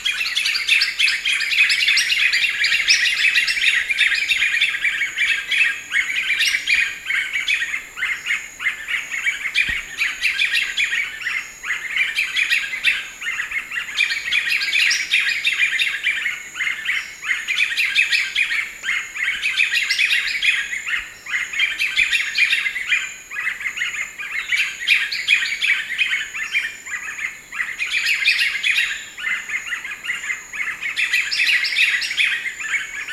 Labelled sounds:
White-fronted Nunbird (Monasa morphoeus)
- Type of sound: song
- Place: Rio Bigal Biological Reserve, Orellana, Ecuador
- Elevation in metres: 950
- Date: 2021-09-19 10:00
- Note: 3 birds on a tree